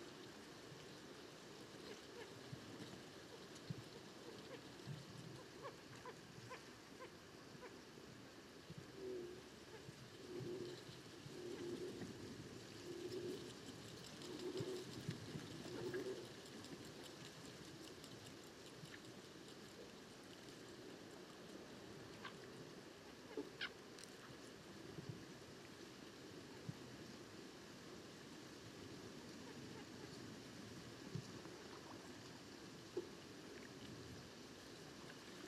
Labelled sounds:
Pied-billed Grebe (Podilymbus podiceps)